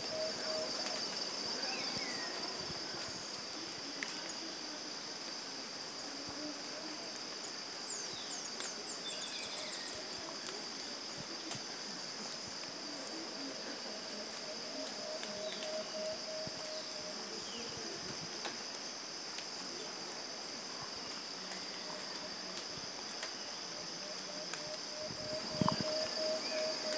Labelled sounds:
Plain-backed Antpitta (Grallaria haplonota)
- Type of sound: song